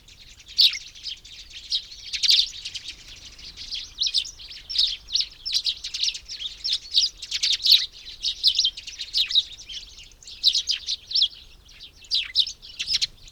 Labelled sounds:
Eurasian Tree Sparrow (Passer montanus)
- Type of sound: call